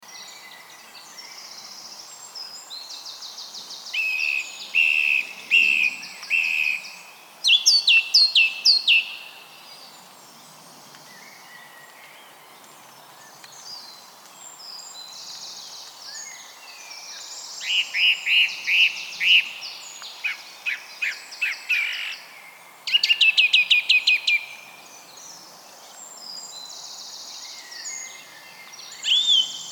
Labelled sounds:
Song Thrush (Turdus philomelos)
- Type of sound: song
- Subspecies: clarkei
- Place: Acres Down, New Forest, Hampshire, England, United Kingdom
- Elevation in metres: 60
- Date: 2016-06-18 09:30